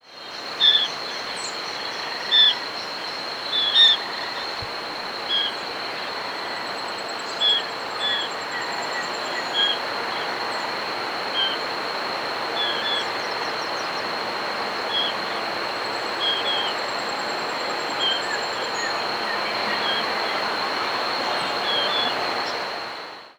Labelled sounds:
Blue-fronted Parrotlet (Touit dilectissimus)
- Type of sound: flight call
- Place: Antioquia, Municipio de Yarumal, Vereda Corcovado, carretera entre el Alto de Ventanas y el Cedro, Finca Villa Nueva., Colombia
- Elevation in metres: 2100
- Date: 2013-05-24 06:40
- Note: 4 en vuelo, a 300 m del mic..Reference:OHMYA _0527